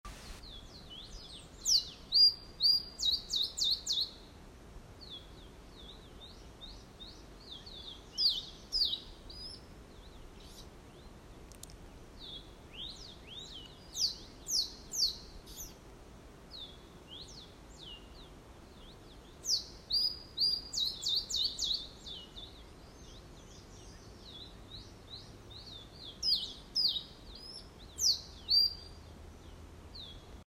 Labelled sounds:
White-rimmed Brushfinch (Atlapetes leucopis)
- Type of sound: song
- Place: La Cruz, vía Isnos-Paletará (Km 84), Colombia
- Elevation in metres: 2500
- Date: 2017-09-30 06:00